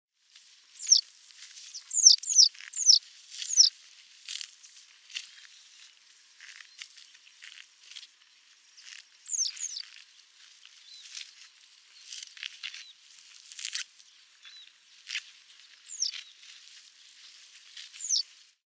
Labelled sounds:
Western Yellow Wagtail (Motacilla flava)
- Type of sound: call
- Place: Debre Libanos area, Ethiopia
- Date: 2015-12-01 13:00